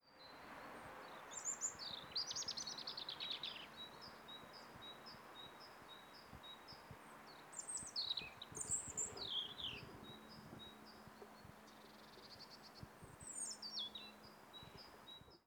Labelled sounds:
European Robin (Erithacus rubecula)
- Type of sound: song
- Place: Warszawa, Warszawa, mazowieckie, Poland
- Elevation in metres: 80
- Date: 2020-03-19 12:00
- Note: Ecotone of pine forest and allotments. Upper shrub layer. Cloudy, no wind. 13 degrees Celsius